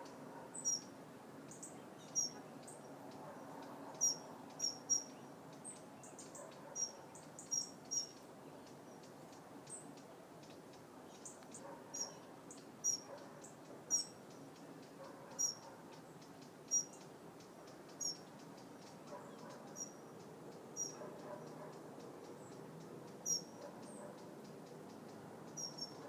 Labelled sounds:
Dunnock (Prunella modularis)
- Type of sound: call